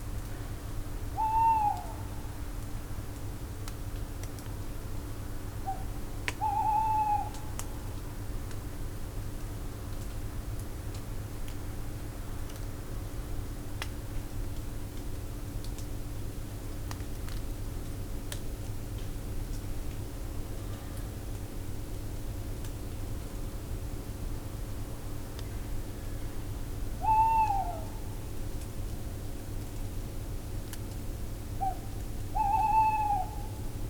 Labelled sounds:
Tawny Owl (Strix aluco)
- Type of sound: call